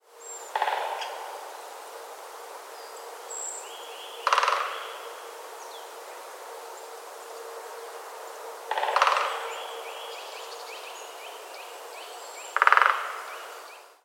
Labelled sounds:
Great Spotted Woodpecker (Dendrocopos major)
- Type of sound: drumming
- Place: Riesewohld, Dithmarschen, Schleswig-Holstein, Germany
- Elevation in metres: 45
- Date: 2008-02-13